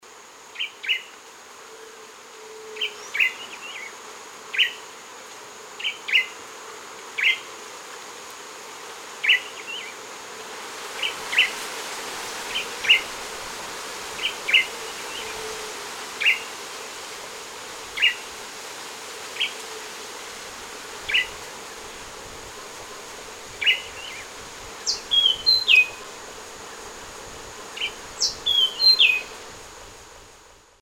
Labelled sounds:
Fawn-breasted Wren (Cantorchilus guarayanus)
- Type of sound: call, song
- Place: Passo do Lontra, Pantanal de Miranda, MS, Brazil
- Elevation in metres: 90
- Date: 2000-01-14 08:44
- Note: Same birds as in XC82423. After playback. This is Call A in our DVD-ROM 'Birds of Brazil'